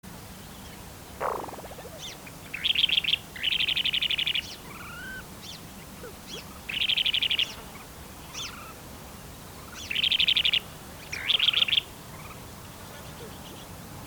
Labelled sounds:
Kentish Plover (Charadrius alexandrinus)
- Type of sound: song
- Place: Karaulbazar District, Bukhara Province, Uzbekistan
- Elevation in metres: 220
- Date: 2014-05-08 06:00